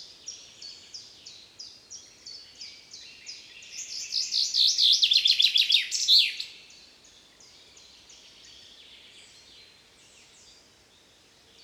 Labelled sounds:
Common Chaffinch (Fringilla coelebs)
- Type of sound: song